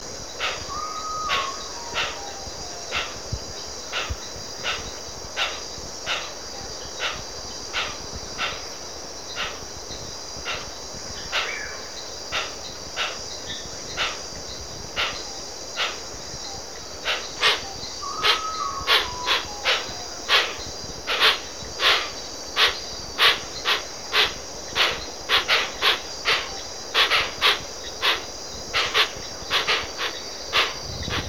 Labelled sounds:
Hoatzin (Opisthocomus hoazin)
- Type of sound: call
- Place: Manu Amazonia Lodge, Cuzco, Peru
- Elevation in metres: 200
- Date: 1995-07-01 05:45
- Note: ID certainty 100%. (Archiv. tape 29 side A track 7 seq. A)